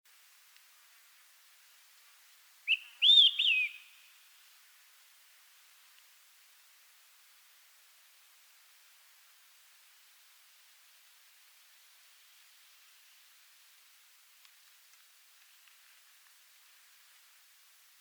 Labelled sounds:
Olive-sided Flycatcher (Contopus cooperi)
- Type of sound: song
- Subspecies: majorinus
- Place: Los Manzanos, Sierra San Pedro Martir, Baja California, Mexico
- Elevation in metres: 1700
- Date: 2001-06-14 16:30